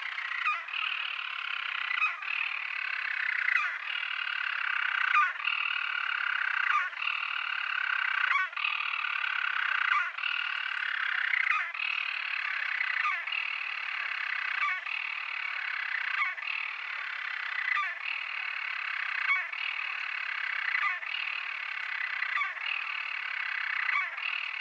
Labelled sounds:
European Storm Petrel (Hydrobates pelagicus)